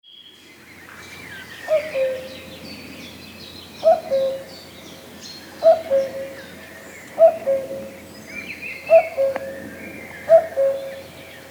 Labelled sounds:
Common Cuckoo (Cuculus canorus)
- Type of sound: song
- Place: Naturpark Stromberg-Heuchelberg, Baden-Württemberg, Germany
- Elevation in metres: 380
- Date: 2014-04-27
- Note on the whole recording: Singing in forest. Interval shortened (1 min at 0.45)